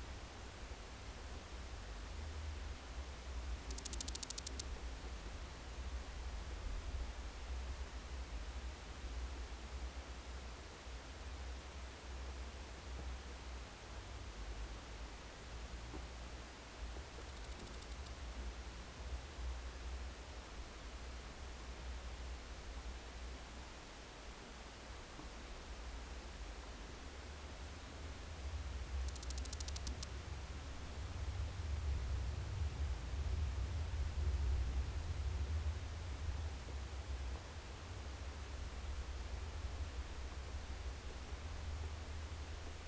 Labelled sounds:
Andros Bright Bush-cricket (Poecilimon klausgerhardi)
- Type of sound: calling song